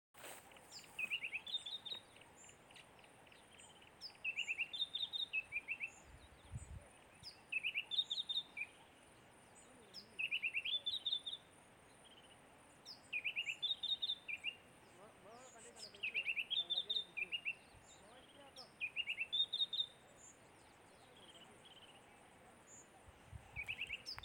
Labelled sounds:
White-browed Scrub Robin (Cercotrichas leucophrys)
- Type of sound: song
- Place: oljoro arusha, Tanzania
- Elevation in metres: 1000
- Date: 2020-02-14 11:37